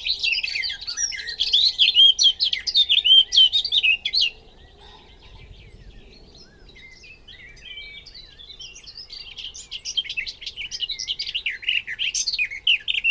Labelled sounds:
Garden Warbler (Sylvia borin)
- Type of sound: song